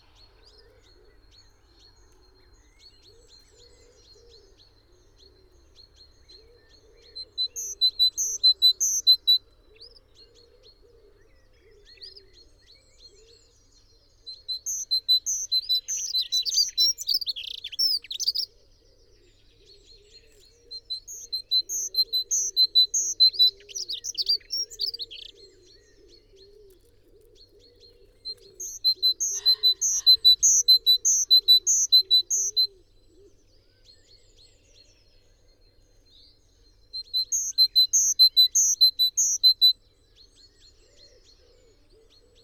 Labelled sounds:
Great Tit (Parus major)
- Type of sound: song